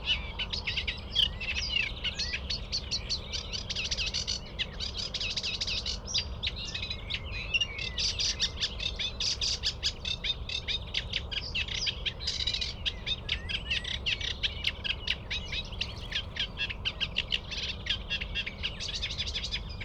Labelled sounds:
Eurasian Reed Warbler (Acrocephalus scirpaceus)
- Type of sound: song